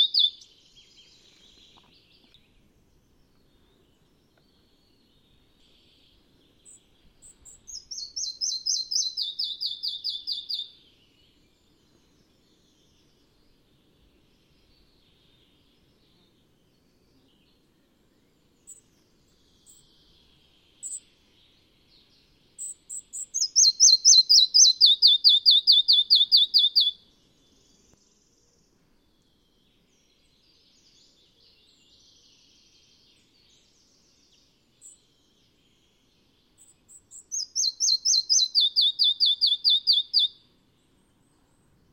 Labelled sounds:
Red-breasted Flycatcher (Ficedula parva)
- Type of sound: song